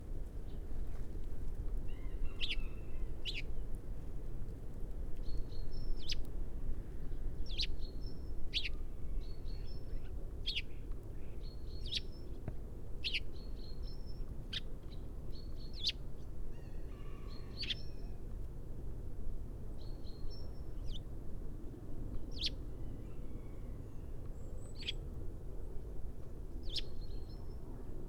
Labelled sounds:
Eurasian Tree Sparrow (Passer montanus)
- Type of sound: call
- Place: Ryedale District (near West Heslerton), North Yorkshire, England, United Kingdom
- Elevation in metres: 170
- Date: 2017-01-25 08:21